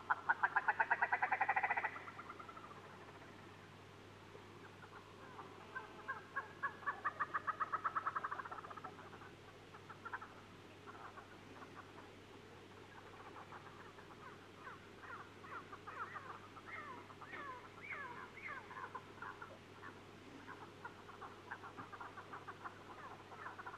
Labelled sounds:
Willow Ptarmigan (Lagopus lagopus)